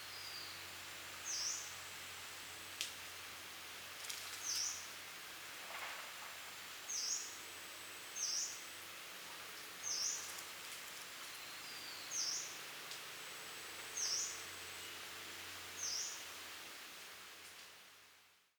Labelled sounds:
Yellow-browed Warbler (Phylloscopus inornatus)
- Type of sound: call